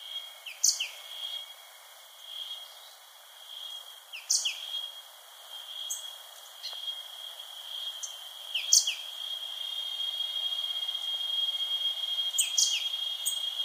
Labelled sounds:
White-lored Euphonia (Euphonia chrysopasta)
- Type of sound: call
- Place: Cristalino Jungle Lodge, MT, Brazil
- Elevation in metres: 260
- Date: 2017-09-02 09:30